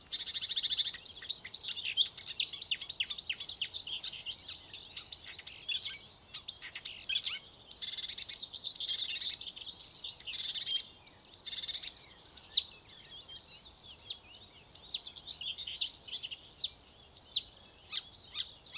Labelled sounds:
Marsh Warbler (Acrocephalus palustris)
- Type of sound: song
- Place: Grmez, Lj.barje, Ljubljana, Slovenia
- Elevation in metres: 280
- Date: 2019-06-18 08:30